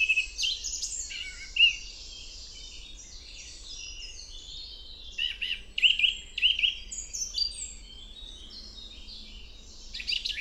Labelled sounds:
Song Thrush (Turdus philomelos)